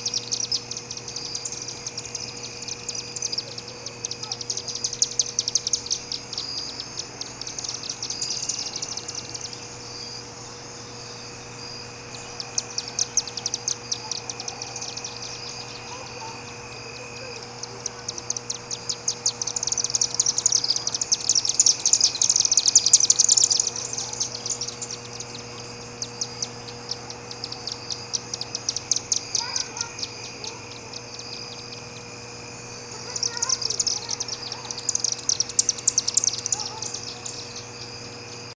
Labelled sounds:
Chimney Swift (Chaetura pelagica)
- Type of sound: call